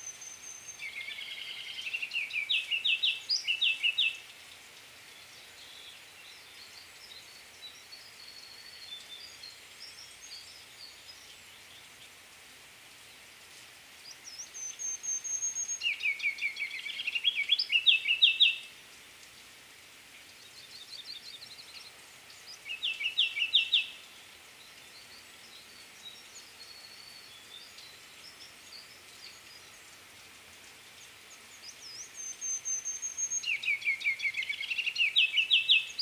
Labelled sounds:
Ruby-crowned Kinglet (Corthylio calendula)
- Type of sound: song